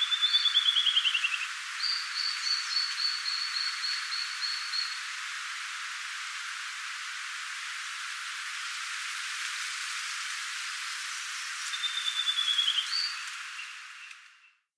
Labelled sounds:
Rufous-backed Antvireo (Dysithamnus xanthopterus)
- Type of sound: song